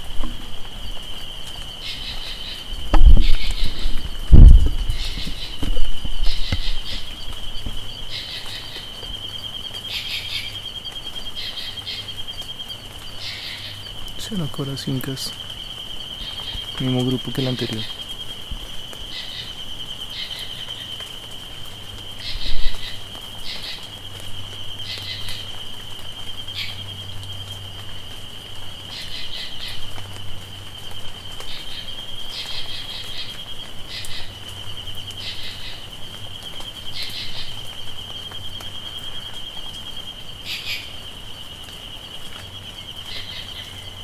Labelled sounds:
Inca Jay (Cyanocorax yncas)
- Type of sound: song